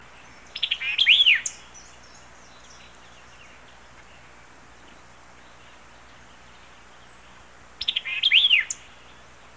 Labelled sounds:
White-eyed Vireo (Vireo griseus)
- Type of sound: song
- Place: Devil Den's SP, AR, United States
- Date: 1999-04-15 07:00
- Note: ID certainty 100%. (Archiv. tape 74 side B track 19 seq. A)